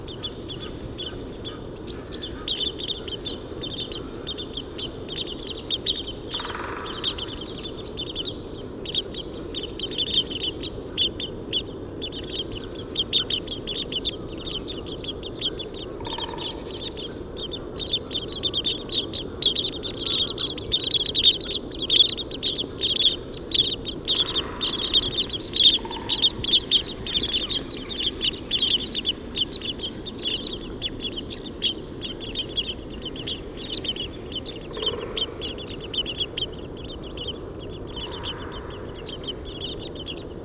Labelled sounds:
Parrot Crossbill (Loxia pytyopsittacus)
- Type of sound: flight call
- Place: De Koog, Texel, Noord-Holland, Netherlands
- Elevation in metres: 10
- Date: 2018-01-21 08:45
- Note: Flock of 13 flying over